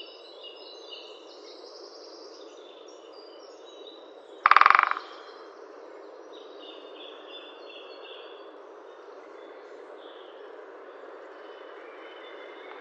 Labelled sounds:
Great Spotted Woodpecker (Dendrocopos major)
- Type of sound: drum